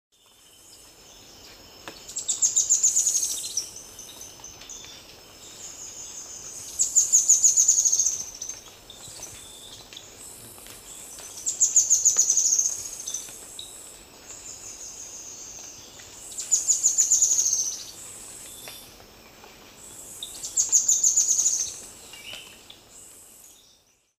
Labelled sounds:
Red-faced Spinetail (Cranioleuca erythrops)
- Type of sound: song
- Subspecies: erythrops
- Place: Esmeraldas: Río Negro Chico, S of Alto Tambo, Ecuador
- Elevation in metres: 1150